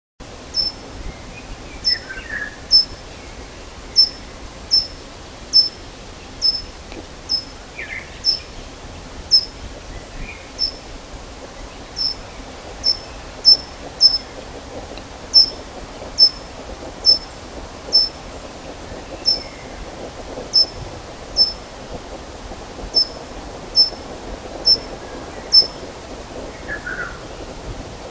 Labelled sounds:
Short-toed Treecreeper (Certhia brachydactyla)
- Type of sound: call
- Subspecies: brachydactyla
- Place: Kozi moghili, Strelcha, Pazardzhik Province, Bulgaria
- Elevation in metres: 650
- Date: 2015-06-02 16:01